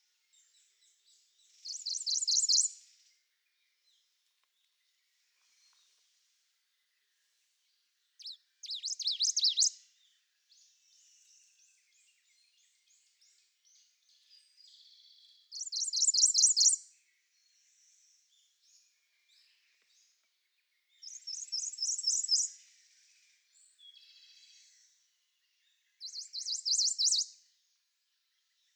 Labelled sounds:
Ijima's Leaf Warbler (Phylloscopus ijimae)
- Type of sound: song